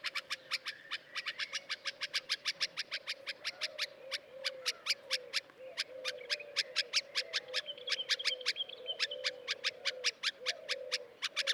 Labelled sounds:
White-eared Bulbul (Pycnonotus leucotis)
- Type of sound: alarm call